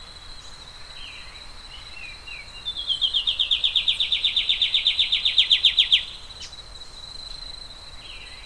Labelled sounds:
Riverbank Warbler (Myiothlypis rivularis)
- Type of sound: song
- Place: Angra dos Reis, Rio de Janeiro, Brazil
- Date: 2004-07-26 07:00
- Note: ID certainty 100%. (Archiv. tape 324 side B track 7 seq. A)